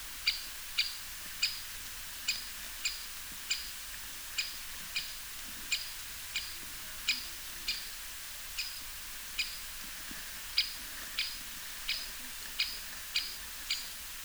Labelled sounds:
Great Spotted Woodpecker (Dendrocopos major)
- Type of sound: call
- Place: Malansac, Morbihan, Bretagne, France
- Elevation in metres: 80
- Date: 2019-12-28 16:08